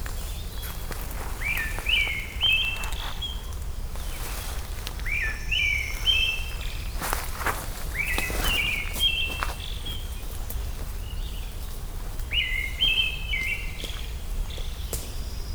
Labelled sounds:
Pale Thrush (Turdus pallidus)
- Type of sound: song